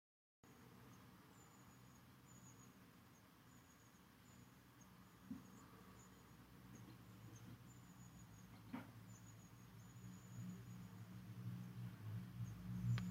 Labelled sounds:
Long-tailed Tit (Aegithalos caudatus)
- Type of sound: call
- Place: Castel Focognano (Rassina), Provincia di Arezzo, Toscana, Italy
- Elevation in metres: 300
- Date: 2020-08-16 12:00